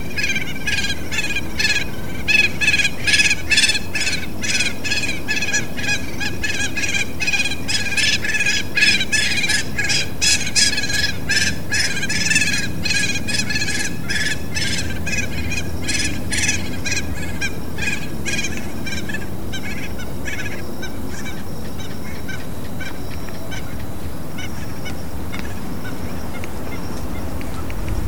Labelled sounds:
Double-striped Thick-knee (Burhinus bistriatus)
- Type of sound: call